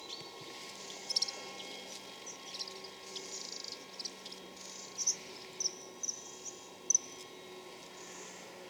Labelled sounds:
European Serin (Serinus serinus)
- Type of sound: call, flight call
- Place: Herblay, Val-d'Oise, Île-de-France, France
- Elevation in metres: 20
- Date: 2020-11-29 08:00